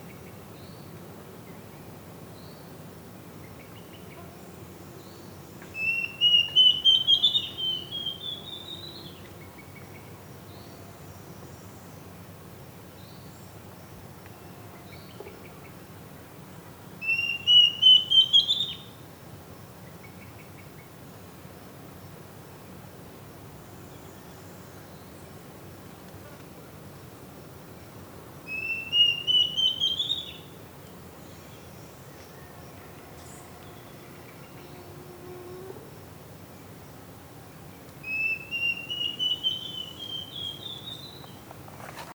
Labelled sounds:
Northern Chestnut-tailed Antbird (Sciaphylax castanea)
- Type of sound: song